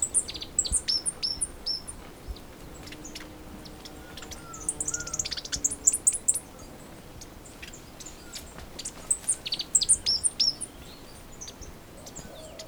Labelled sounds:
Black-capped Hemispingus (Kleinothraupis atropileus)